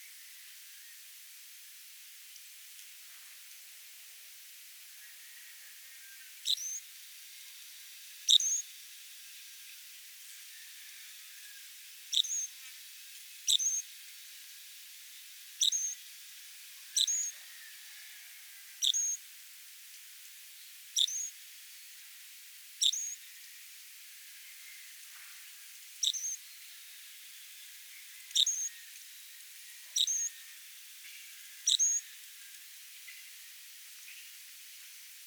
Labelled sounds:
Loggerhead Shrike (Lanius ludovicianus)
- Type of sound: song